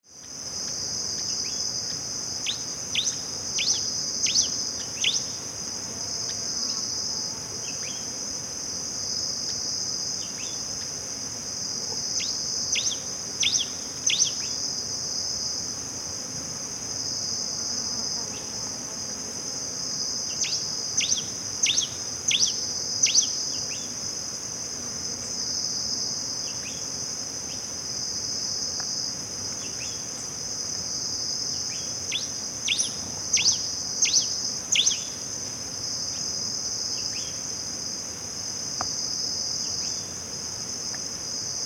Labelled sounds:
Red Pileated Finch (Coryphospingus cucullatus)
- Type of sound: song
- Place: Jujuy: 6.3 km NW of El Bananal, Argentina
- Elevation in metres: 650
- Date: 2000-02-22 09:20
- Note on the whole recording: Tape ref. A 192-219